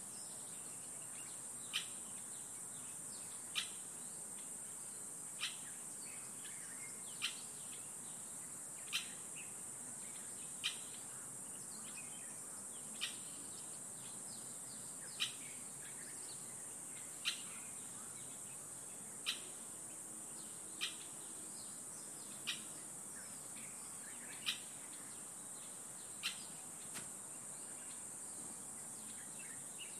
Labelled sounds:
African Goshawk (Accipiter tachiro)
- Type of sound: call
- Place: Nairobi, Nairobi County, Kenya
- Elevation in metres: 1800
- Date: 2017-06-07 06:30
- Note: Bird with a white underside up high on a tree. It was too early in the morning to allow for identification